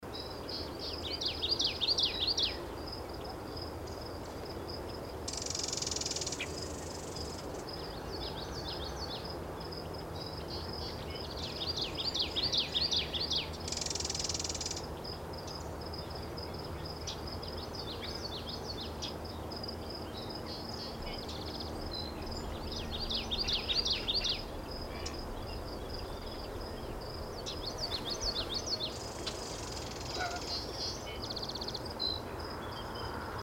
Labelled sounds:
Common Yellowthroat (Geothlypis trichas)
- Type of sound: call, song
- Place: Tres Rios Overbank Wetlands, Maricopa County, Arizona, United States
- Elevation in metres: 300
- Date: 2014-07-19 07:49